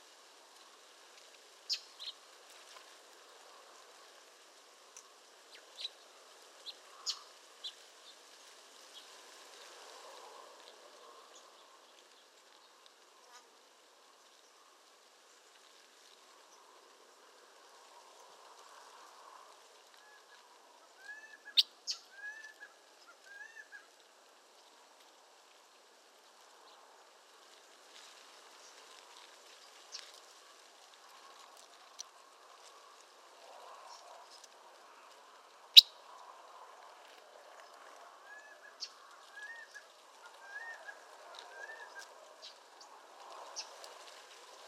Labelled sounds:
Dickcissel (Spiza americana)
- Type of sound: call